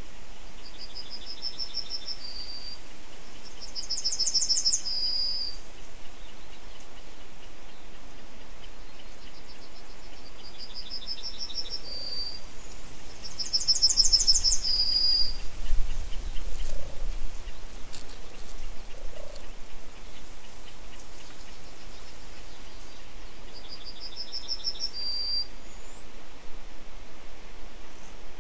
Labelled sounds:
Yellowhammer (Emberiza citrinella)
- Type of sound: song